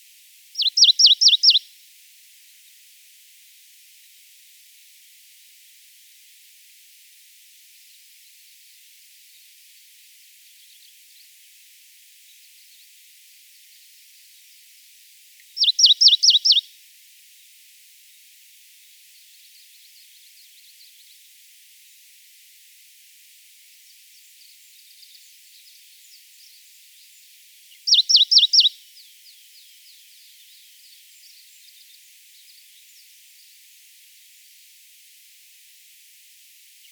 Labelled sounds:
Dusky Warbler (Phylloscopus fuscatus)
- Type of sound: song